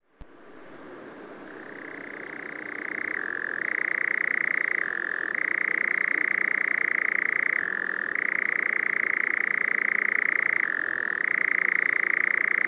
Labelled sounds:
European Nightjar (Caprimulgus europaeus)
- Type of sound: call, flight call, nocturnal flight call, song
- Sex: female, male
- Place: Älta, Nacka Municipality, Stockholm County, Sweden
- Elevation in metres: 60
- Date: 2022-06-27 00:30
- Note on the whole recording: Male and female present at time of recording, churring and 'cuoic' flight call